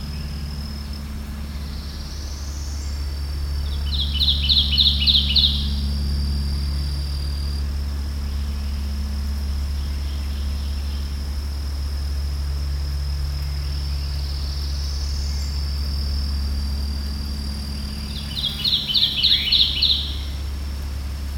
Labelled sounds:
Kentucky Warbler (Geothlypis formosa)
- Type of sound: song